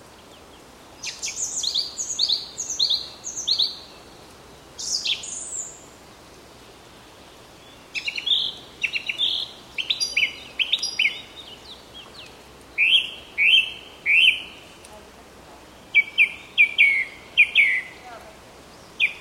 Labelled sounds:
Song Thrush (Turdus philomelos)
- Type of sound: song